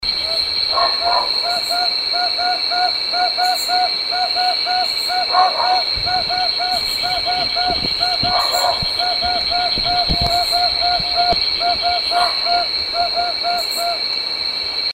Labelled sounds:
Bare-shanked Screech Owl (Megascops clarkii)
- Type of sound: song
- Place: Bosque de Paz Biological Reserve, Costa Rica
- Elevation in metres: 1700
- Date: 2012-07-04
- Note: Agitated song after playback, filtered for insect noise, a bit of me fumbling with the mic trying to keep a torch on it while trying to photograph it